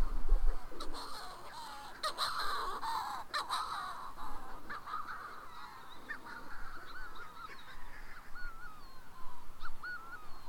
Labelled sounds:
Manx Shearwater (Puffinus puffinus)